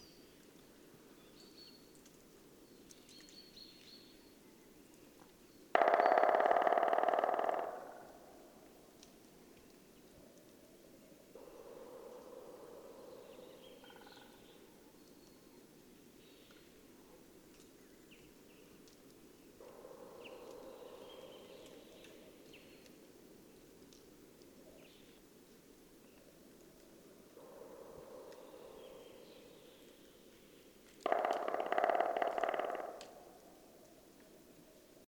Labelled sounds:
Black Woodpecker (Dryocopus martius)